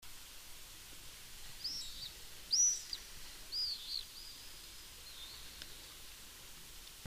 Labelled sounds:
Pallid Swift (Apus pallidus)
- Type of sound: flight call
- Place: Calvi, Haute-Corse, Corsica, France
- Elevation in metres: 20
- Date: 2012-05-29 08:00